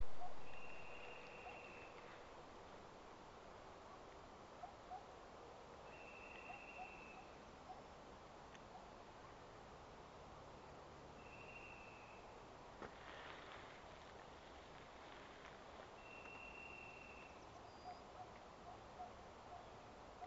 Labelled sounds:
Eurasian Nuthatch (Sitta europaea)
- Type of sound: song
- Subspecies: rossica
- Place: rayon Tsivil'skiy, Chuvashia, Russian Federation
- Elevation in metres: 150
- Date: 2013-04-07 11:30